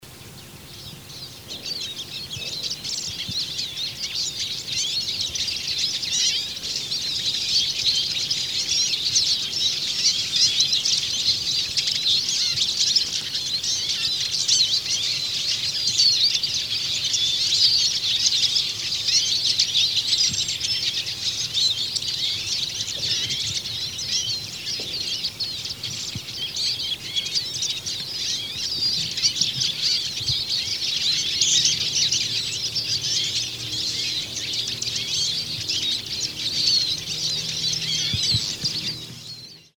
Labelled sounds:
Eurasian Siskin (Spinus spinus)
- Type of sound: call
- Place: Trønninge Mose, Denmark
- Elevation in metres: 7
- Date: 1983-03-26
- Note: Tape ref. A_310-401